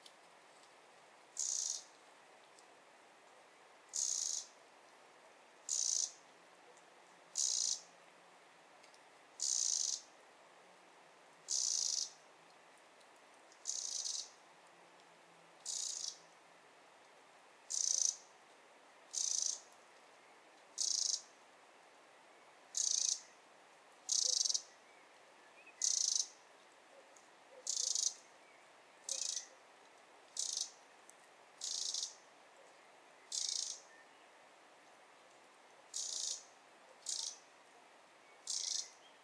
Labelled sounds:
Eurasian Wren (Troglodytes troglodytes)
- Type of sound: call